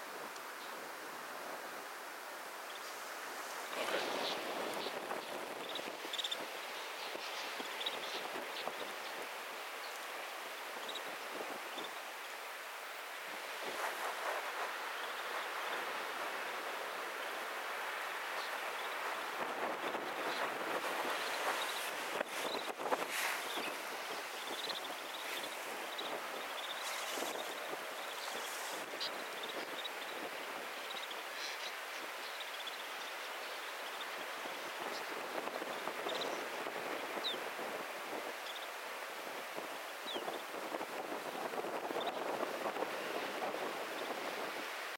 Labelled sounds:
Snow Bunting (Plectrophenax nivalis)